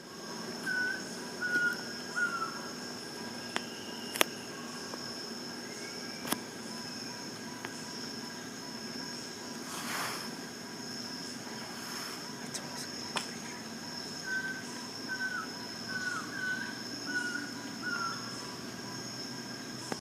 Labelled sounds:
Black-throated Trogon (Trogon rufus)
- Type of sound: song
- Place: La Selva Biological Station, Costa Rica
- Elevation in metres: 60
- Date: 2017-01-16 16:30